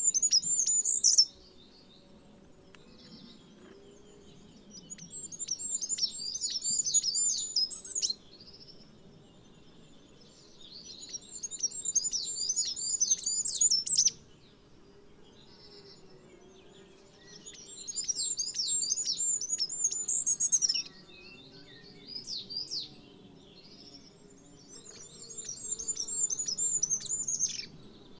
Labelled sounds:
Goldcrest (Regulus regulus)
- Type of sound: song